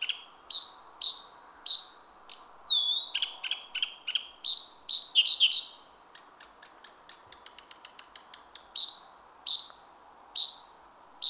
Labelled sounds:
Blyth's Reed Warbler (Acrocephalus dumetorum)